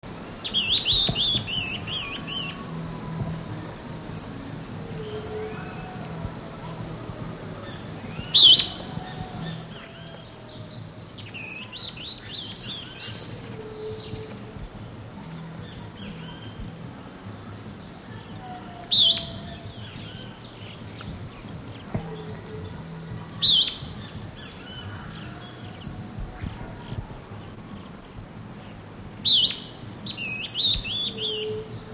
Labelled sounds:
Greenish Elaenia (Myiopagis viridicata)
- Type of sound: call
- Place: Rio Doce State Forest Park, Minas Gerais, Brazil
- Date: 1996-12-26